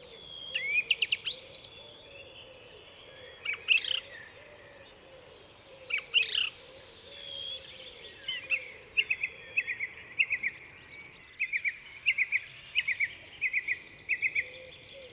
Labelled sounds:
Song Thrush (Turdus philomelos)
- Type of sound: song